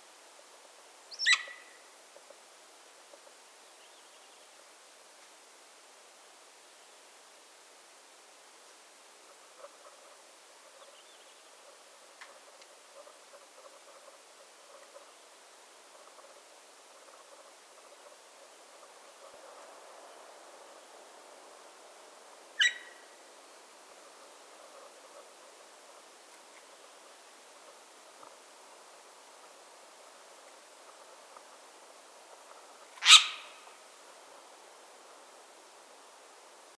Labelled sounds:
Siberian Jay (Perisoreus infaustus)
- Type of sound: call
- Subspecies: sibericus
- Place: Erdene, Ulaanbaatar (approx location), Mongolia
- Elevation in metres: 2000
- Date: 2019-05-21 09:31